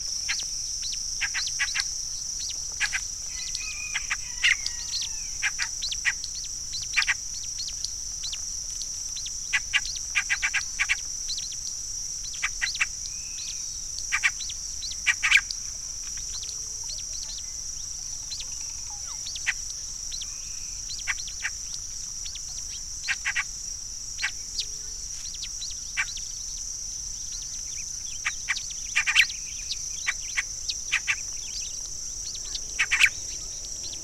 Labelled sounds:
Yellow-rumped Marshbird (Pseudoleistes guirahuro)
- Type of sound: call
- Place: Serra da Canastra, Minas Gerais, Brazil
- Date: 2004-08-02 16:30
- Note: ID certainty 100%. (Archiv. tape 329 side B track 5 seq. A)